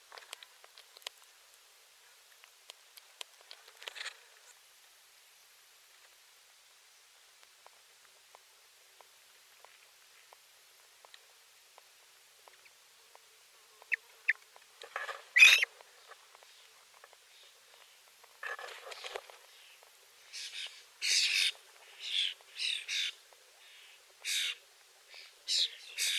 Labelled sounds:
Lesser Kestrel (Falco naumanni)
- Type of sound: begging call